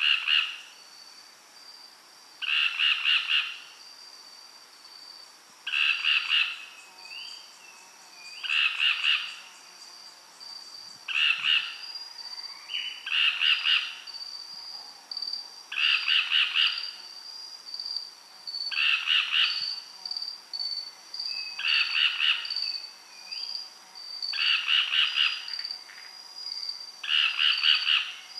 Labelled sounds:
Pernambuco Foliage-gleaner (Automolus lammi)